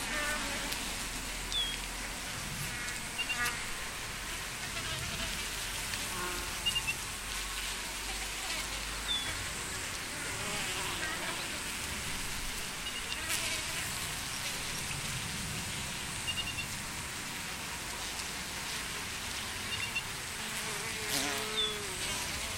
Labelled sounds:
Corsican Finch (Carduelis corsicana)
- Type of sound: call